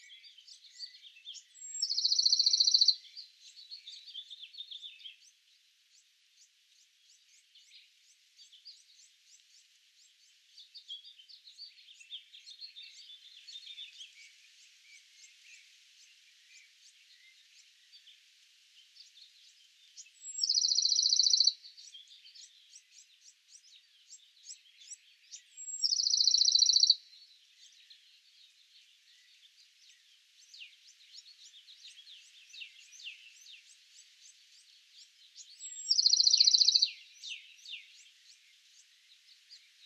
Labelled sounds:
Bewick's Wren (Thryomanes bewickii)
- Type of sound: song